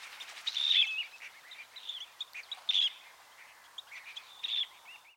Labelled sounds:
Dunlin (Calidris alpina)
- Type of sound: call
- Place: Nesseby, Finnmark, Norway
- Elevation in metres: 0
- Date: 2019-08-28 08:00